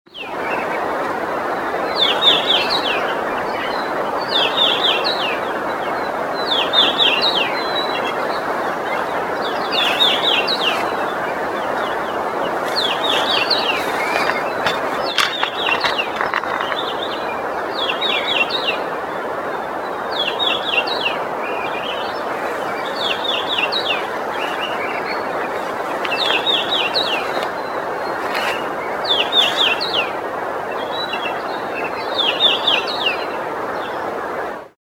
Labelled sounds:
Common Rosefinch (Carpodacus erythrinus)
- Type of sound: song
- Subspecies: grebnitskii
- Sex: male
- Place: Esso, Bystrinsky District, Kamchatka Krai, Russian Federation
- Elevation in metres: 480
- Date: 2019-06-19 06:00